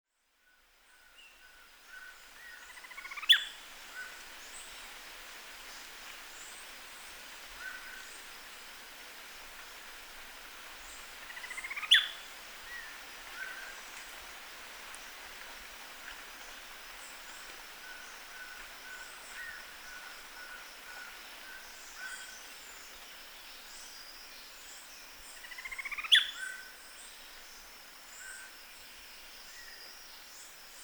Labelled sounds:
Greyish Mourner (Rhytipterna simplex)
- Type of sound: canto
- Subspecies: simplex
- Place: RPPN Serra Bonita, Brazil
- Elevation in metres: 865
- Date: 2019-09-02 09:40